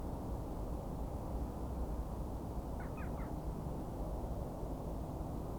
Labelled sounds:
Western Jackdaw (Coloeus monedula)
- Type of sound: nocturnal flight call
- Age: adult
- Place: Great Britain (near Huddersfield), West Yorkshire, England, United Kingdom
- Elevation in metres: 150
- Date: 2024-01-17 21:53